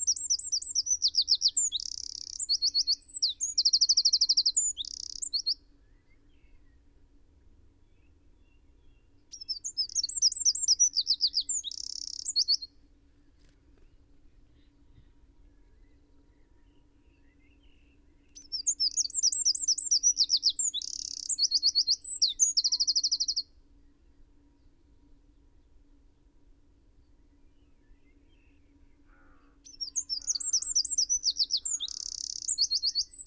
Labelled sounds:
Eurasian Wren (Troglodytes troglodytes)
- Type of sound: song